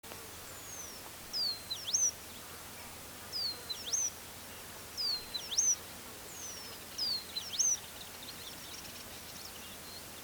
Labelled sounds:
White-crowned Penduline Tit (Remiz coronatus)
- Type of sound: song
- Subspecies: coronatus
- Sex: male
- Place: Shieli District, Kyzylorda Province, Kazakhstan
- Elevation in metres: 140
- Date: 2014-05-02 08:00